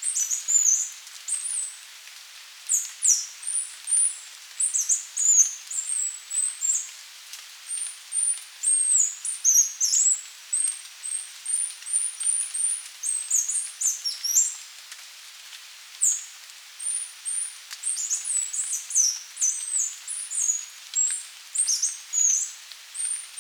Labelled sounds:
Olive Finch (Arremon castaneiceps)
- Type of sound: song